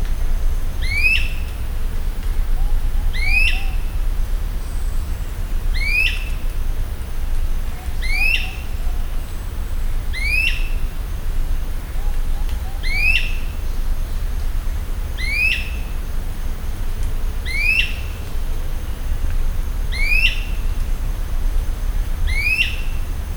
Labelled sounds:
Great Crested Flycatcher (Myiarchus crinitus)
- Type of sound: song